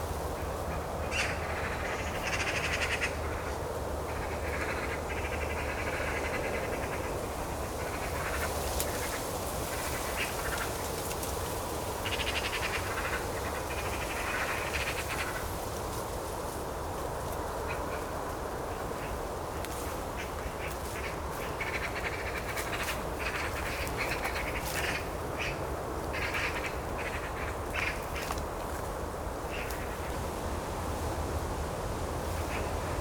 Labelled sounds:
Eurasian Magpie (Pica pica)